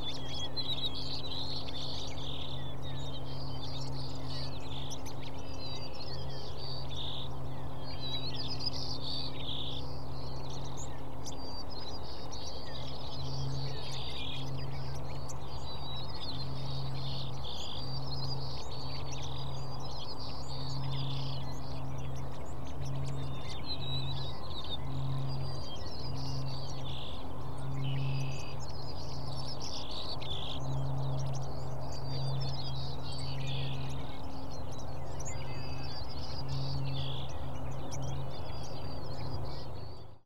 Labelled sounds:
White-crowned Sparrow (Zonotrichia leucophrys)
- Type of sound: song